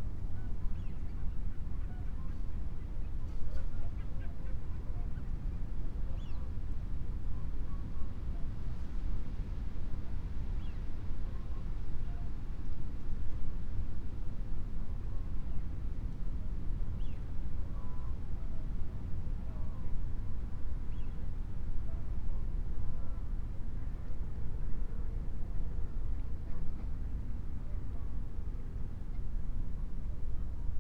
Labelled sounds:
Eurasian Wigeon (Mareca penelope)